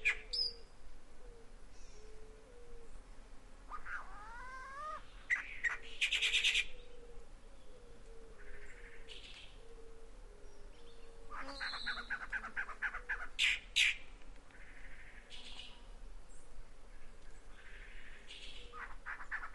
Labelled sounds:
Long-tailed Mockingbird (Mimus longicaudatus)
- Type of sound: song